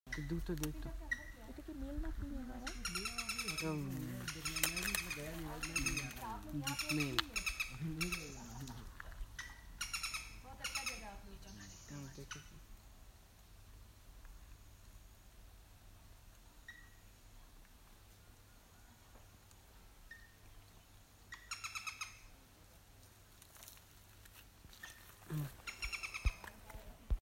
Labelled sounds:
Grey-headed Woodpecker (Picus canus)
- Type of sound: call
- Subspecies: sanguiniceps
- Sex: female, male
- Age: adult
- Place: Lansdowne, Pauri Garhwal, Uttarakhand, India
- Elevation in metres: 1800
- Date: 2021-07-31 08:47
- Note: two or three individual present. 2 males and 1 female. A bit of moss covered intermontane forests